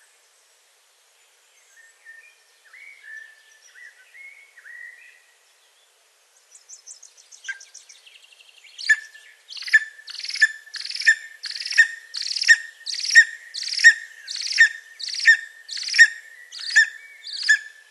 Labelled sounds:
Greater Spotted Eagle (Clanga clanga)
- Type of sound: call